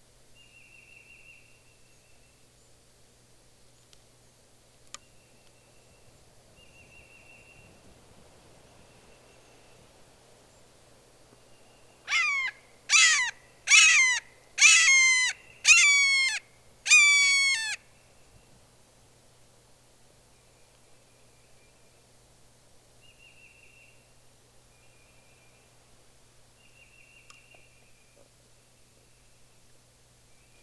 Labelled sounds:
Red-shouldered Hawk (Buteo lineatus)
- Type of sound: call